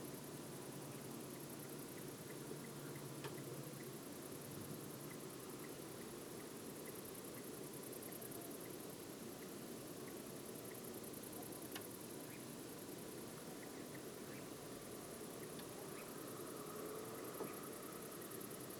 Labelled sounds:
European Nightjar (Caprimulgus europaeus)
- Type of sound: call
- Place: Belz, Morbihan, Bretagne, France
- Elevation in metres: 10
- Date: 2022-07-12 02:00